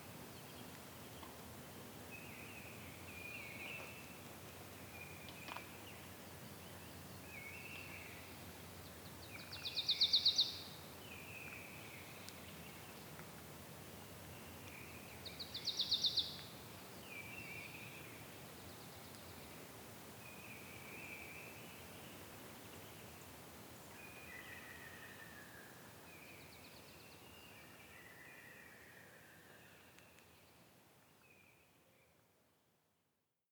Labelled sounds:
Marsh Tit (Poecile palustris)
- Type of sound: song